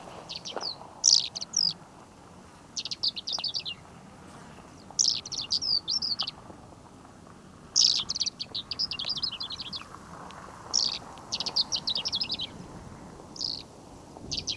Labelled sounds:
Greater Short-toed Lark (Calandrella brachydactyla)
- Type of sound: flight call, song
- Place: Bardenas Reales, Navarra, Navarra, Spain
- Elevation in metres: 360
- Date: 2022-07-03 12:00